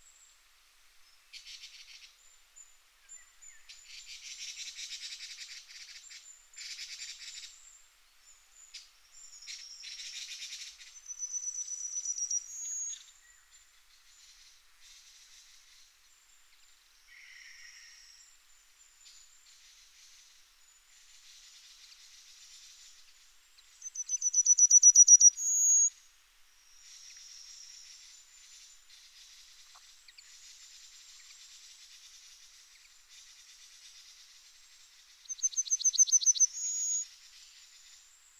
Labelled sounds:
Yellowhammer (Emberiza citrinella)
- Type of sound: song